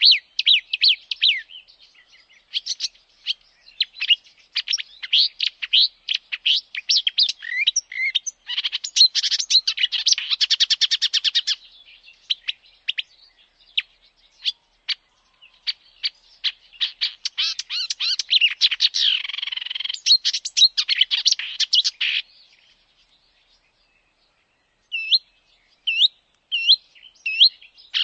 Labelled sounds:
Marsh Warbler (Acrocephalus palustris)